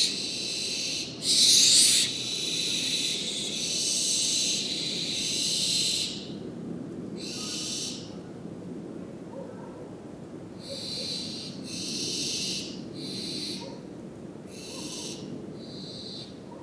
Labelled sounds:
Western Barn Owl (Tyto alba)